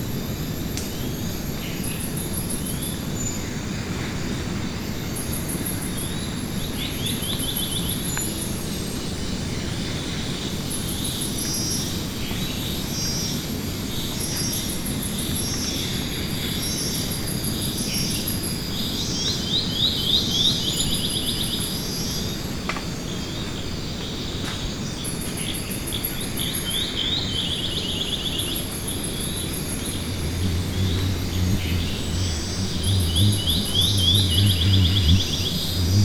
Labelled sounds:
Rose-breasted Chat (Granatellus pelzelni)
- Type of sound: song